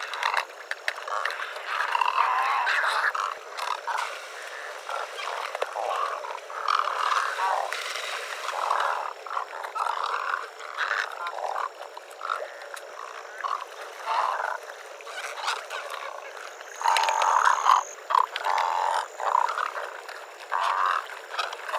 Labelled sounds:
Great Egret (Ardea alba)
- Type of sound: call